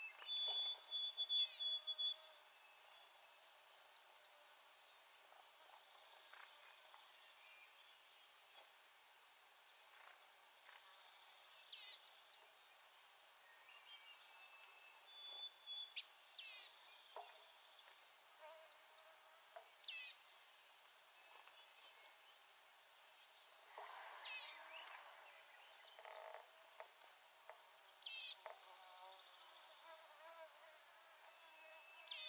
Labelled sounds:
Boreal Chickadee (Poecile hudsonicus)
- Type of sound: call